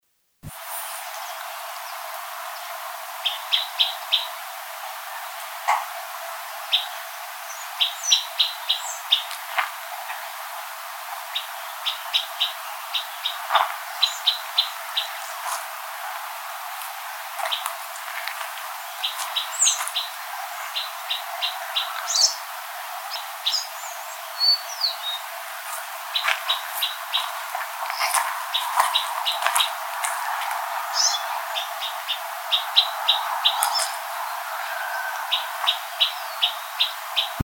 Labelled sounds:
Tropical Pewee (Contopus cinereus)
- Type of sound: call
- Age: adult
- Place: San Pedro de Colalao, Trancas, Tucumán, Argentina
- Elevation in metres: 1100
- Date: 2023-03-02 10:00